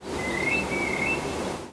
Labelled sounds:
Eurasian Stone-curlew (Burhinus oedicnemus)
- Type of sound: nocturnal flight call
- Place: Santa Maria, Mato Santo Espírito(near Tavira), Tavira, Faro, Portugal
- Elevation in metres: 30
- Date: 2020-04-24 05:21